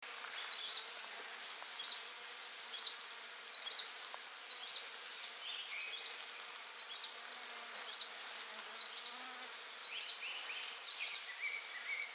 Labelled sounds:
Lanceolated Warbler (Locustella lanceolata)
- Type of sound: song
- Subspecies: lanceolata
- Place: Turochaksky District, Altay, Russian Federation
- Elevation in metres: 440
- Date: 2013-06-25